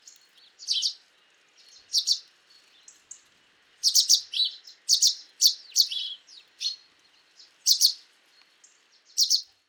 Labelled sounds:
Sudan Golden Sparrow (Passer luteus)
- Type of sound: call
- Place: Arrondissement de Quimper (near Île-de-Sein), Finistère, Bretagne, France
- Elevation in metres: 10
- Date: 2023-10-05 19:30